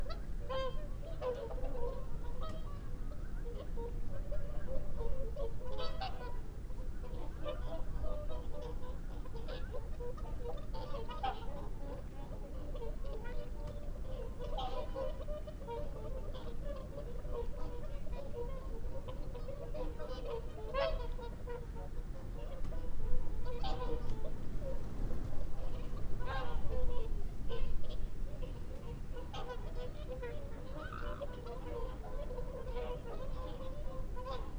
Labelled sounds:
Whooper Swan (Cygnus cygnus)
- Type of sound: call, flight call
- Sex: female, male
- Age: adult
- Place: Dumfries and Galloway, Scotland, United Kingdom
- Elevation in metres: 10
- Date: 2022-02-02 17:55
- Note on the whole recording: Whooper swan calls ... xlr SASS on tripod to Zoom H5 ... time edited unattended extended recording ... background noise ... Scottish Water Hide